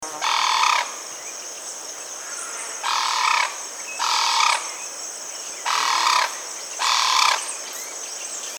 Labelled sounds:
Ring-necked Dove (Streptopelia capicola)
- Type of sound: call
- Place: Malawi - Vwaza Marsh NP, north entrance, nr Rumphi, Northern Region, Malawi
- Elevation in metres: 1200
- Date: 2015-11-29 17:28